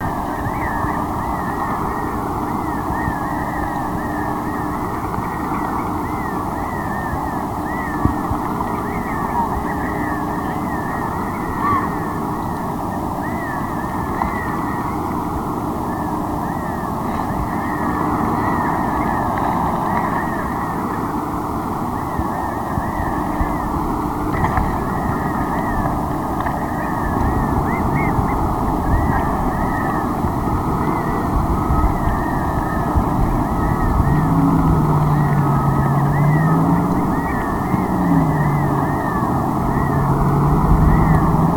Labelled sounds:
Redhead (Aythya americana)
- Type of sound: call
- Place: Michigan, Belle Isle, United States
- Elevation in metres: 175
- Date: 2007-02-26